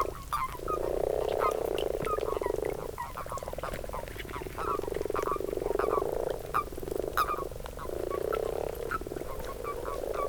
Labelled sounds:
Common Frog (Rana temporaria)
- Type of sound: advertisement call